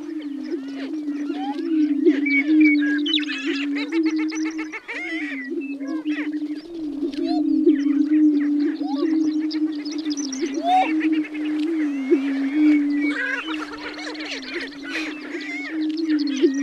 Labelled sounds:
Greater Prairie Chicken (Tympanuchus cupido)
- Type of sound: song